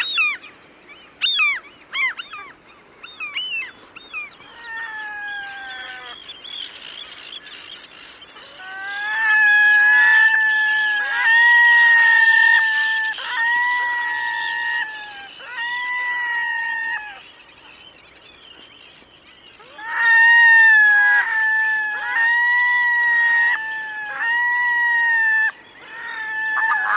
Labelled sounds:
Red-throated Loon (Gavia stellata)
- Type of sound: song